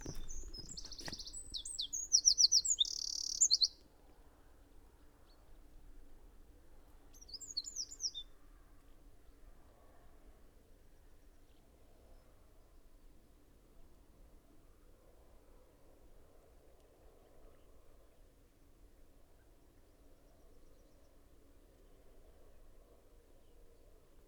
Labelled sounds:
Eurasian Wren (Troglodytes troglodytes)
- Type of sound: song
- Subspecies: troglodytes
- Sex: male
- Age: adult
- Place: Great Britain (near Helperthorpe), North Yorkshire, England, United Kingdom
- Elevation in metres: 80
- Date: 2020-08-02 06:17